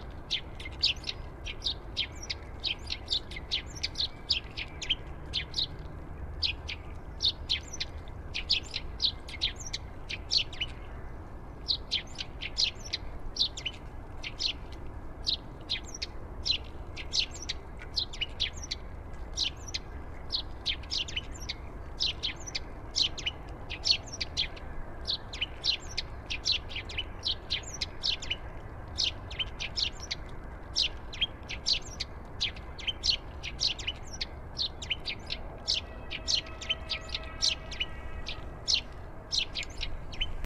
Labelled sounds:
Eurasian Tree Sparrow (Passer montanus)
- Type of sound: song